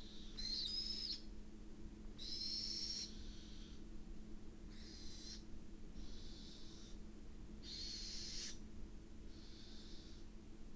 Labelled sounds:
Little Owl (Athene noctua)
- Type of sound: call